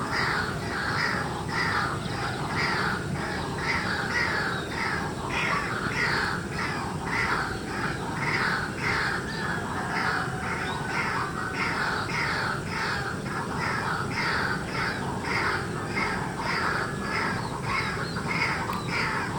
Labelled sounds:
White-breasted Waterhen (Amaurornis phoenicurus)
- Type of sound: song